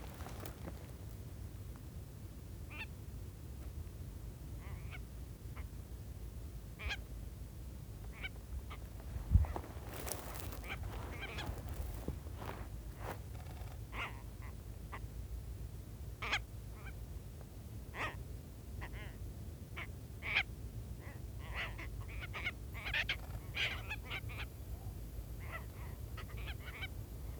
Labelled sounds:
Red-tailed Tropicbird (Phaethon rubricauda)
- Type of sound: flight call
- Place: Nosy Ve, Madagascar
- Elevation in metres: 10
- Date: 2018-10-24 12:26
- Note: Contact calls, flying above breeding site